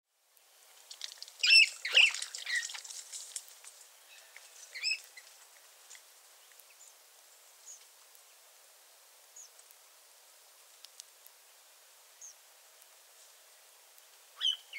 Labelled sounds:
Little Grebe (Tachybaptus ruficollis)
- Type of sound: call
- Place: Lümanda vald, Saaremaa, Estonia
- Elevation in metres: 0
- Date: 2017-09-19 09:51
- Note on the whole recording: A short-time visitor to this site. Recorded from webcam Beaver (Kobras), Lümanda vald, Saaremaa, Estonia